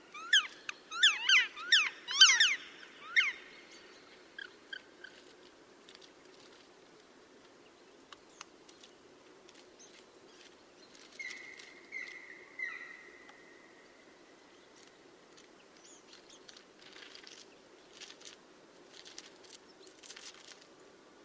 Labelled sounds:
Black Woodpecker (Dryocopus martius)
- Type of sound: call